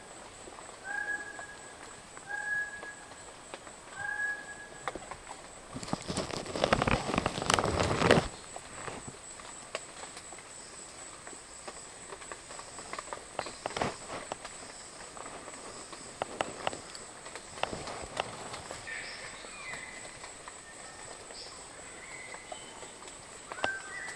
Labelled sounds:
Raggiana Bird-of-paradise (Paradisaea raggiana)
- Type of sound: call